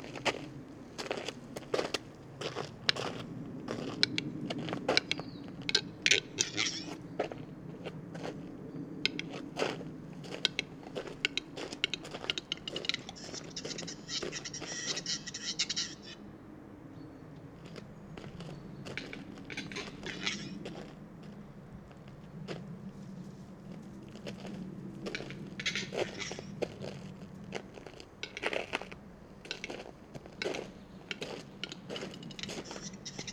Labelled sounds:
Western Capercaillie (Tetrao urogallus)
- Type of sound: song